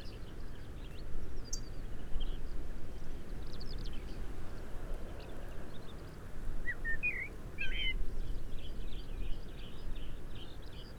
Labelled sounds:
Common Blackbird (Turdus merula)
- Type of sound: song